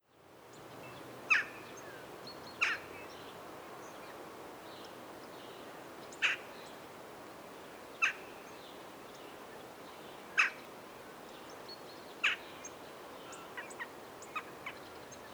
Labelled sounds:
Western Jackdaw (Coloeus monedula)
- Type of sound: call
- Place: Tartu, Tartu City, Tartu maakond, Estonia
- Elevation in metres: 70
- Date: 2021-03-08 10:00